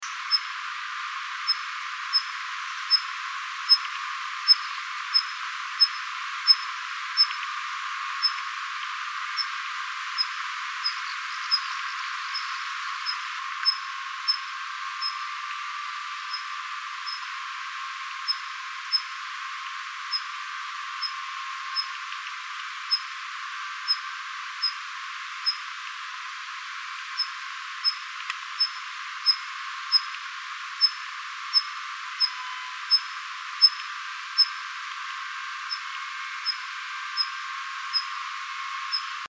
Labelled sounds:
Daurian Redstart (Phoenicurus auroreus)
- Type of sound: call
- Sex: male
- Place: Wolong, Sichuan, China
- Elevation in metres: 1980
- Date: 2012-06-01 18:00
- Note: Calling at dusk inside the town. This cut filtered to reduce noise of the river